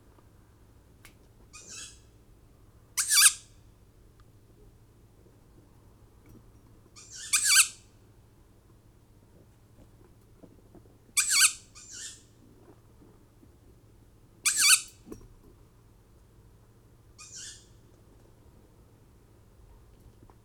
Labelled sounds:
Tawny Owl (Strix aluco)
- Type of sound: begging call